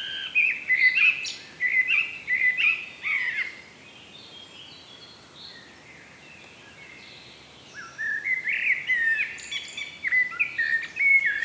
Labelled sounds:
Common Blackbird (Turdus merula)
- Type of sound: song